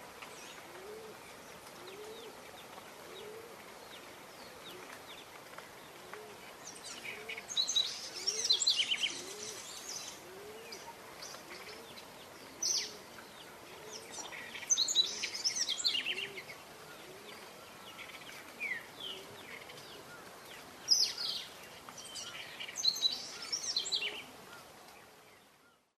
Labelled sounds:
House Wren (Troglodytes aedon)
- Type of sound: song